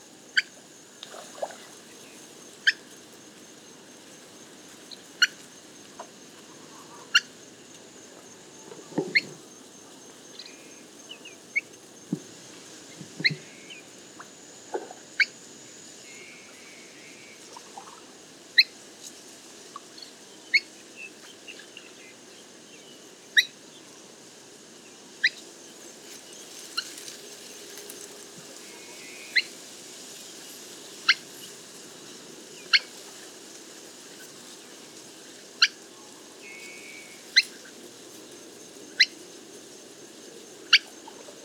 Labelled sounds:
White-breasted Waterhen (Amaurornis phoenicurus)
- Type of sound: alarm call